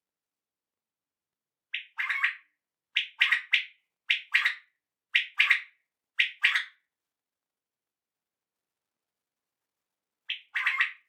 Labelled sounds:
Common Quail (Coturnix coturnix)
- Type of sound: song